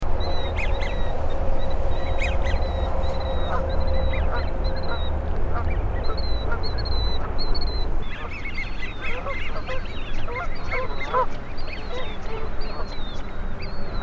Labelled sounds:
American Wigeon (Mareca americana)
- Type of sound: call
- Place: Panama Flats, Victoria, Vancouver Island, BC, Canada
- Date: 2013-02-17 18:19